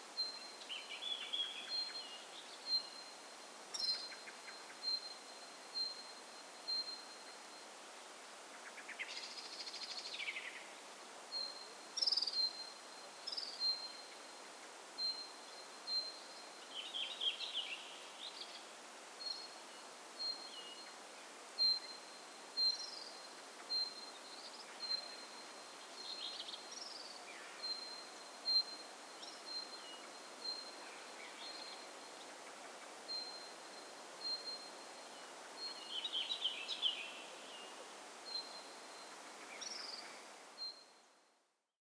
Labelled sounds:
Red-fronted Serin (Serinus pusillus)
- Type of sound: call